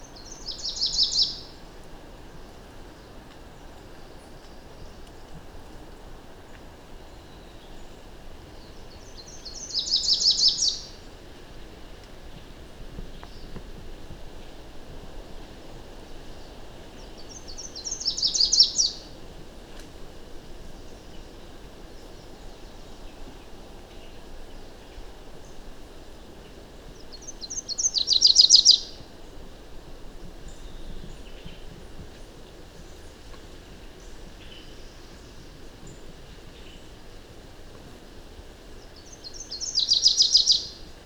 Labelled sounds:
Slate-throated Whitestart (Myioborus miniatus)
- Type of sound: song
- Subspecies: miniatus
- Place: Cerro Pelón, Estado de México, Mexico
- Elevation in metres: 3000
- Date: 2019-02-16 14:30